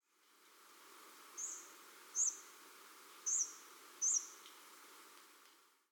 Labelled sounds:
Hawfinch (Coccothraustes coccothraustes)
- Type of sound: nocturnal flight call
- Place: Coulaines, Sarthe, Pays de la Loire, France
- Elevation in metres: 50
- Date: 2021-10-28 04:00